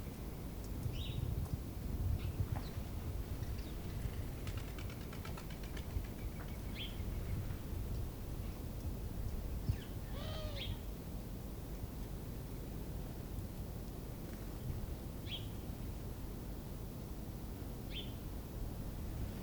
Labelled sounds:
Eurasian Collared Dove (Streptopelia decaocto)
- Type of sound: song
- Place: Cut Bank, Glacier County, Montana, United States
- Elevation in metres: 1100
- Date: 2016-05-31 18:47